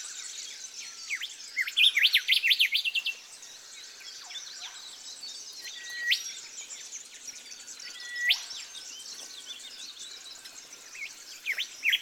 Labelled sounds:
Rufous Whistler (Pachycephala rufiventris)
- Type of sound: song